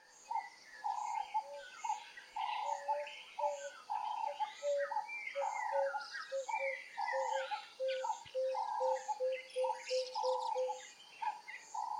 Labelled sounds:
Ring-necked Dove (Streptopelia capicola)
- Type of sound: song
- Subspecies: tropica
- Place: Nsele, Kinshasa, Congo (Democratic Republic)
- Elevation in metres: 280
- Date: 2016-05-28 06:00